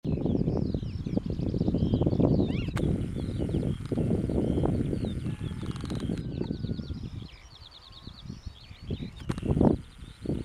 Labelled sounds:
Eurasian Skylark (Alauda arvensis)
- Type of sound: flight call, song
- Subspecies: arvensis
- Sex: male
- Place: Toky, Pidvolochys'kyi district, Ternopil's'ka oblast, Ukraine
- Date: 2017-05-02 13:03